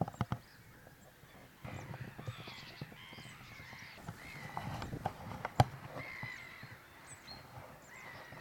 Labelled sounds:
Zitting Cisticola (Cisticola juncidis)
- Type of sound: song
- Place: Bouligneux, Ain, Auvergne-Rhône-Alpes, France
- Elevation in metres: 280
- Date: 2021-03-06 08:00